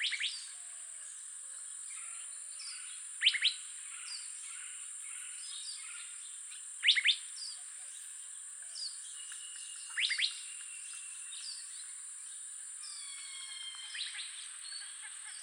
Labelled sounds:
Curve-billed Thrasher (Toxostoma curvirostre)
- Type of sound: call